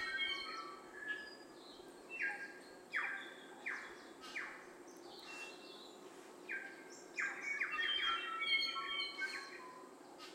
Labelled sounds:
New Zealand Bellbird (Anthornis melanura)
- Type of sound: song